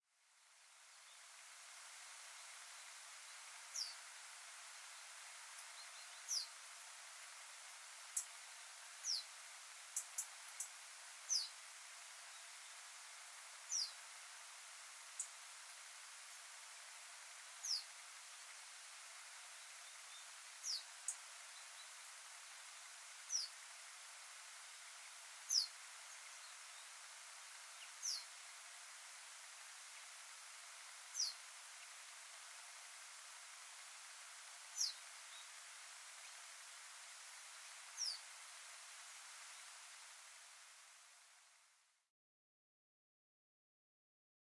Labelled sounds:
Common Reed Bunting (Emberiza schoeniclus)
- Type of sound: call, flight call
- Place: Landsort, Nynäshamn Municipality, Stockholms län, Sweden
- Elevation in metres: 10
- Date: 2021-10-05 08:30
- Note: Call from migrating bird. Passive recording with SM4